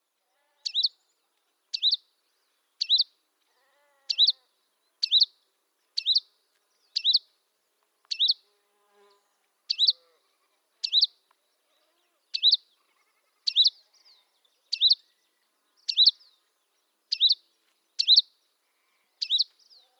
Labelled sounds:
Hume's Leaf Warbler (Phylloscopus humei)
- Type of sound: call
- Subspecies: humei
- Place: Hanasi (Kanas), Altai Mtns, Xinjiang, China
- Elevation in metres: 1500
- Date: 2003-06-15 11:30